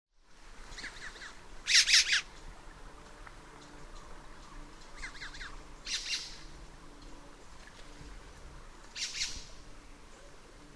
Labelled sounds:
Black-throated Jay (Cyanolyca pumilo)
- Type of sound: call
- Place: Unión Reforma, San Marcos, Guatemala
- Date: 2024-02-13 16:00